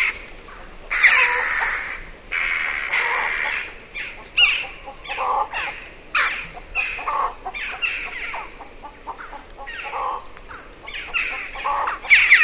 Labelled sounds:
Western Jackdaw (Coloeus monedula)